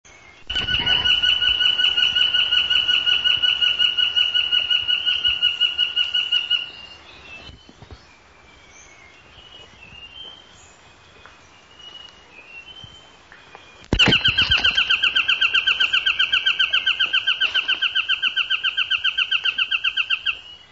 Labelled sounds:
Narino Tapaculo (Scytalopus vicinior)